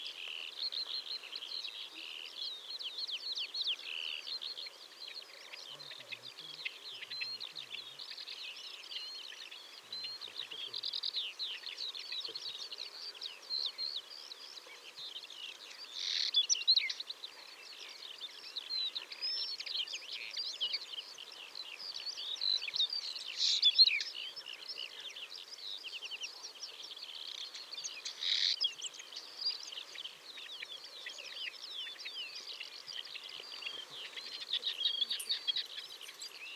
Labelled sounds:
Rock Partridge (Alectoris graeca)
- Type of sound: song
- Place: La Salette-Fallavaux, Isère, Auvergne-Rhône-Alpes, France
- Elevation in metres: 1900
- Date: 2021-05-29 06:00